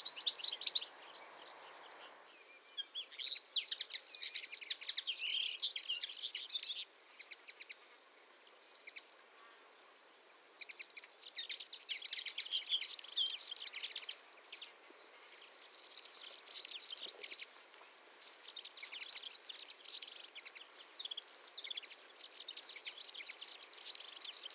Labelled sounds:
European Serin (Serinus serinus)
- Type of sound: song